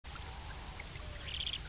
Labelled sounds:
Kentish Plover (Charadrius alexandrinus)
- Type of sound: song
- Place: salinas de bonanza, sanlúcar de barrameda, cádiz, andalucía, Spain
- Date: 2016-06-18